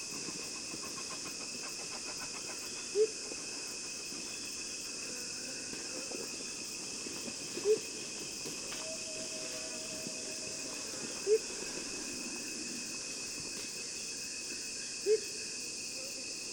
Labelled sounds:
Yellow-billed Barbet (Trachyphonus purpuratus)
- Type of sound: song